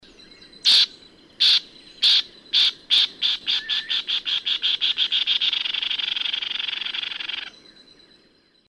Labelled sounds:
White-breasted Tapaculo (Eleoscytalopus indigoticus)
- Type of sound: Call
- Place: Intervales State Park. Carmo road, Brazil
- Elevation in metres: 800
- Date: 2004-04-07 07:42